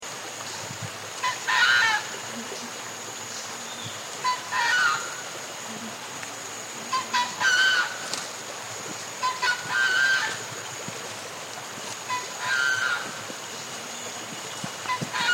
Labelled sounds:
Red-throated Caracara (Ibycter americanus)
- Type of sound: call
- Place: Río Dartagnan, Pilón Lajas Biosphere Reserve, Beni, Bolivia
- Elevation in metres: 450
- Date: 1998-05-10 10:10